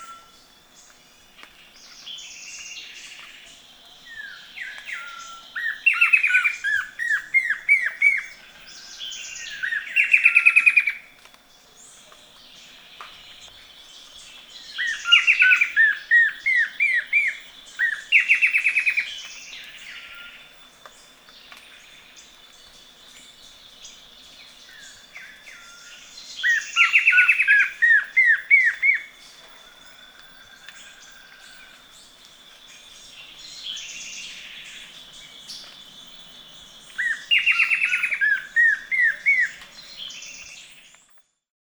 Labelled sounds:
Blackish Antbird (Cercomacroides nigrescens)
- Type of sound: song